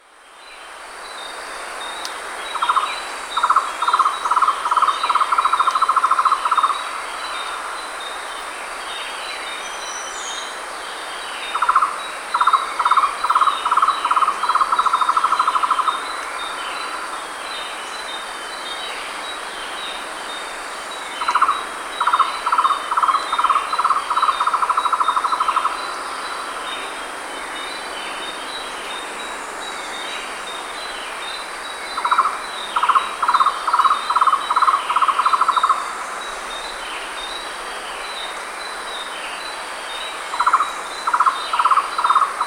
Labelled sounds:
Flame-fronted Barbet (Psilopogon armillaris)
- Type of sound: song
- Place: Gunung Halimun NP, West Java, Indonesia
- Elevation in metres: 1300
- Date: 2015-02-21 08:00